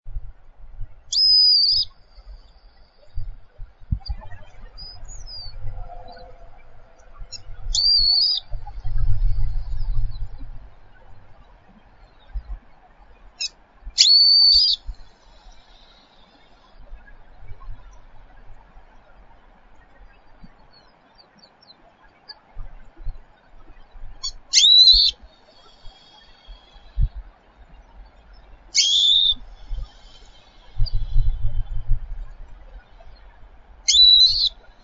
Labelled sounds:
Striated Earthcreeper (Geocerthia serrana)
- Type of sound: call
- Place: Apaya, Satipo Road, Junin, Peru
- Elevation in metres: 3600
- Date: 2010-02-18
- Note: edge of polyepsis woodland